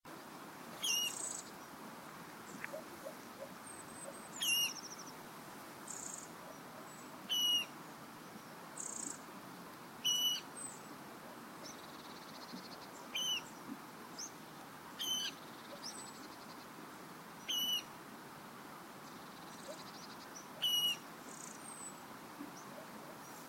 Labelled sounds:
Water Rail (Rallus aquaticus)
- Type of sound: call
- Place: Montreuil-Bonnin, Vienne, Poitou-Charentes, France
- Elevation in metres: 110
- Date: 2012-01-08 16:00